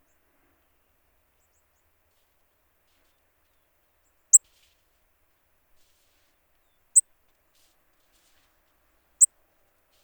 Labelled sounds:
Yellow-bridled Finch (Melanodera xanthogramma)
- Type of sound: call